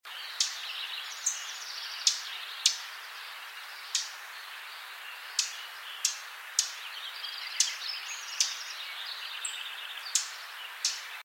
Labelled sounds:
Lincoln's Sparrow (Melospiza lincolnii)
- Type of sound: alarm call
- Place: Rocky Mountain National Park, CO, United States
- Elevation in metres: 2500
- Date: 2009-07-02